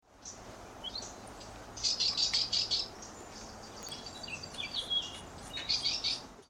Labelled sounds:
Sardinian Warbler (Curruca melanocephala)
- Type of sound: call
- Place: Estuário do Âncora, Caminha, Viana do Castelo, Portugal
- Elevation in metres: 0
- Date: 2024-03-24 09:12